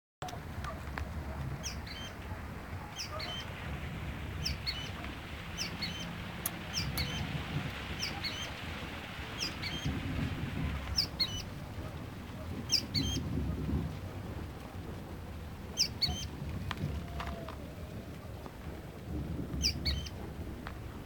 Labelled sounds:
Sooty-fronted Spinetail (Synallaxis frontalis)
- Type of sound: song
- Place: riacho do olho dágua mago-Pão de Açúcar-Alagoas-Brasil, Brazil
- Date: 2012-03-10